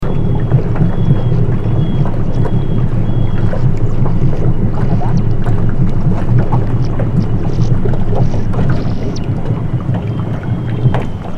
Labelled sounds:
Black-collared Swallow (Pygochelidon melanoleuca)
- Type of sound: call, song
- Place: Itaituba, Para, Brazil
- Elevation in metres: 160
- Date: 2013-08-22 11:30